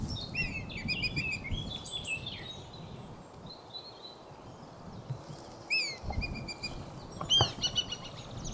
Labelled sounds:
Black Kite (Milvus migrans)
- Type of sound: call
- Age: adult
- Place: Décines-Charpieu, Rhône, Auvergne-Rhône-Alpes, France
- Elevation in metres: 180
- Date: 2021-03-13 08:00